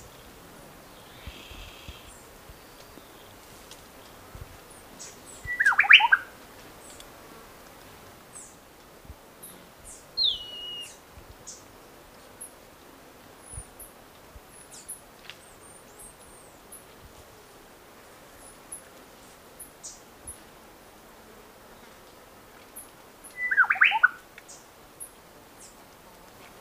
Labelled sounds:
Whiskered Wren (Pheugopedius mystacalis)
- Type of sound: song